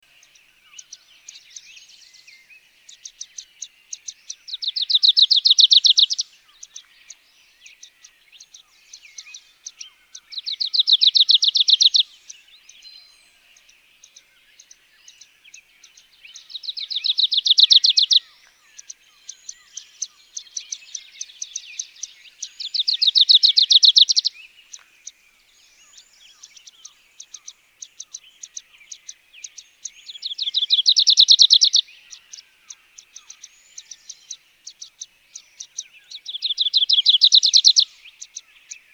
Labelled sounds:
Grace's Warbler (Setophaga graciae)
- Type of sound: call, song
- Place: Cerro La Bufa, San Sebastián del Oeste, Jalisco, Mexico
- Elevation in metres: 2500
- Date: 2015-05-26 07:00
- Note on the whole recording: natural vocalization; song (in a dawn song pattern with calls interspersed) from a male near the top of a tall pine tree in pine-oak woodland